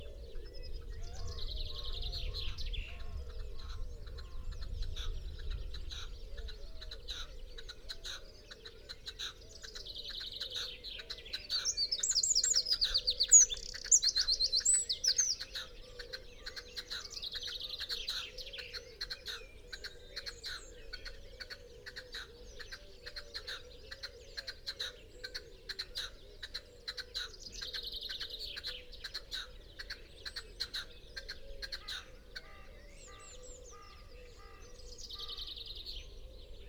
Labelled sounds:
Red-legged Partridge (Alectoris rufa)
- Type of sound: call
- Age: adult
- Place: Ryedale District, (near Helperthorpe), North Yorkshire, England, United Kingdom
- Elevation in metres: 80
- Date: 2020-04-02 06:42
- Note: Red-legged partridge call ... DPA 4060s to Zoom H5 ... not filtered ... background noise ... mics clipped to twigs ... taken from extended recording